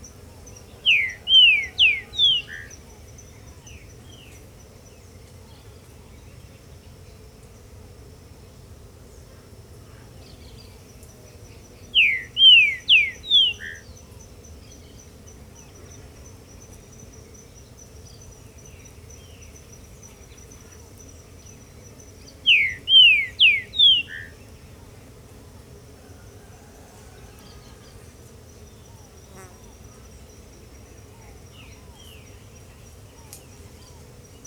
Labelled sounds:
Green-winged Saltator (Saltator similis)
- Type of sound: song